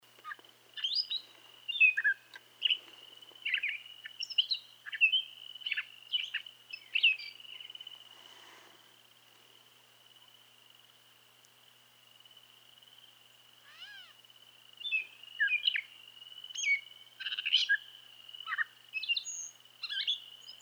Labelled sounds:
Grey Catbird (Dumetella carolinensis)
- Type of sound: call, song
- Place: Old Post No. 43 (near Fir Mountain), Division No. 3, Saskatchewan, Canada
- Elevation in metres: 850
- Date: 2014-06-07 21:35